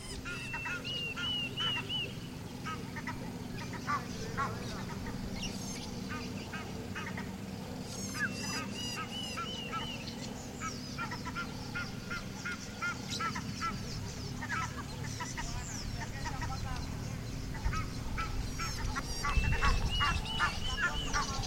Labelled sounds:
Diederik Cuckoo (Chrysococcyx caprius)
- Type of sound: song
- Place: Rift Valley Resort, Lake Naivasha, Kenya
- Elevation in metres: 2100
- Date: 2014-12-09 08:00